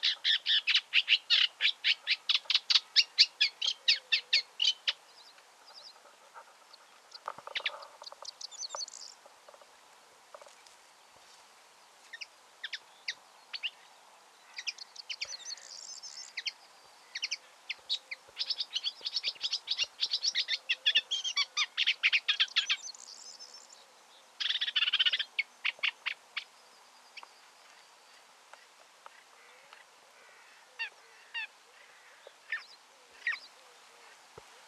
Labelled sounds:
Eurasian Reed Warbler (Acrocephalus scirpaceus)
- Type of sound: song